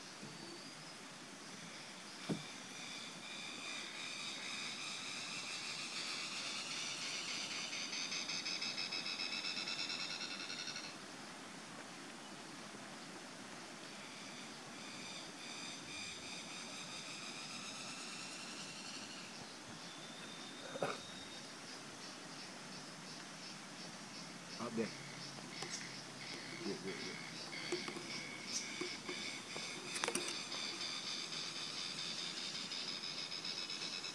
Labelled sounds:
Fire-tufted Barbet (Psilopogon pyrolophus)
- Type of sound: song
- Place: Fraser's Hill, Pahang, Malaysia
- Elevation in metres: 1200
- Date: 2018-01-14 17:00